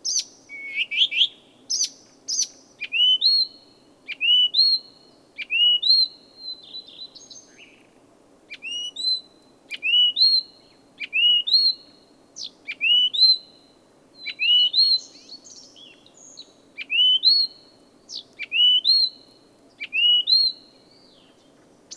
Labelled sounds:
Blyth's Reed Warbler (Acrocephalus dumetorum)